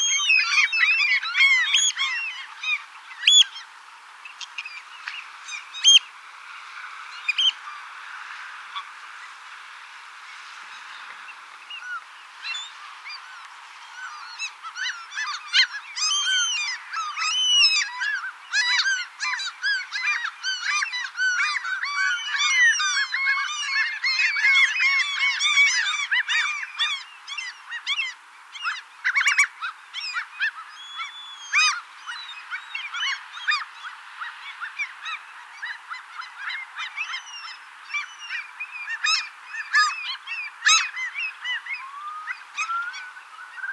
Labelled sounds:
Common Gull (Larus canus)
- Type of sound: song